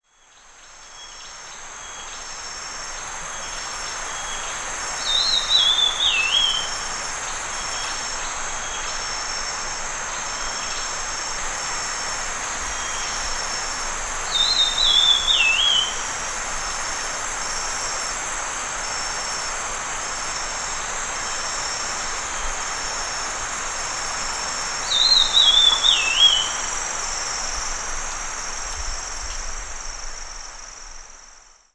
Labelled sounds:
Grey-headed Babbler (Stachyris poliocephala)
- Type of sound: song
- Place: Danum Valley, Sabah, Borneo, Malaysia
- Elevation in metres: 300